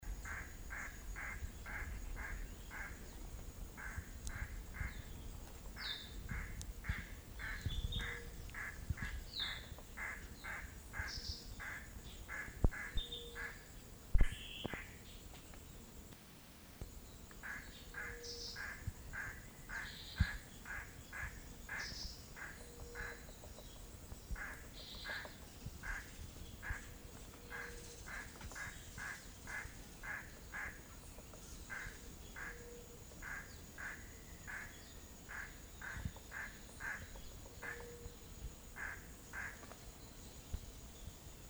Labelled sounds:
Orange-fronted Barbet (Capito squamatus)
- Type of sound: call
- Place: 17km NW Pedro Vicente Maldonado, Pichincha, Ecuador
- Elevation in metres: 370
- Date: 1997-07-16 09:30
- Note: Natural calls from an unseen (at time of recording) bird in same fruiting trees as the Eubucco bourcierii I recorded here